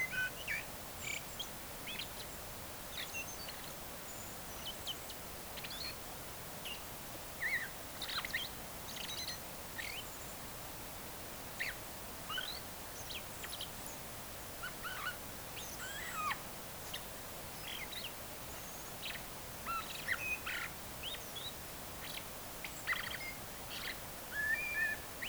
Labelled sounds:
Common Blackbird (Turdus merula)